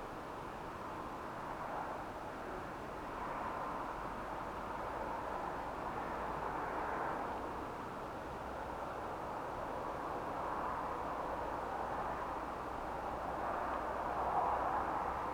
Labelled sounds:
Tawny Owl (Strix aluco)
- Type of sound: song